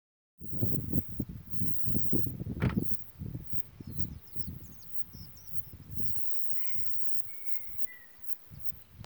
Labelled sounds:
Red-winged Tinamou (Rhynchotus rufescens)
- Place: Campo Andino, La Capital, Santa Fe, Argentina
- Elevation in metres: 20
- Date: 2018-12-09 13:00